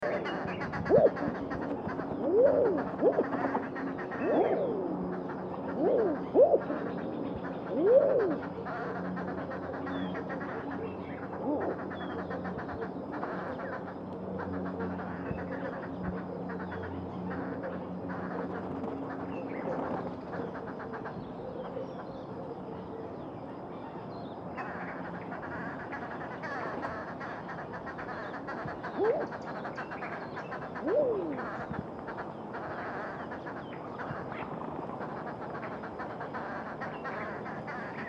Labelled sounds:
Speckled Pigeon (Columba guinea)
- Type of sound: call
- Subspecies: guinea
- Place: PDs Patch, W of Arusha, Arusha Region, Tanzania
- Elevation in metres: 1400
- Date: 2017-11-07 13:24